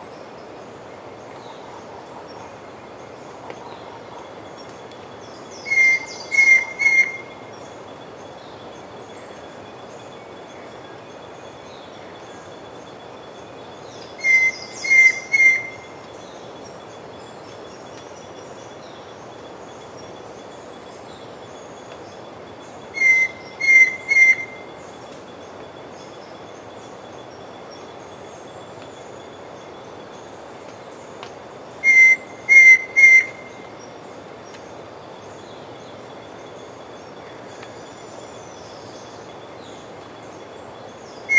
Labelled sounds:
White-bellied Antpitta (Grallaria hypoleuca)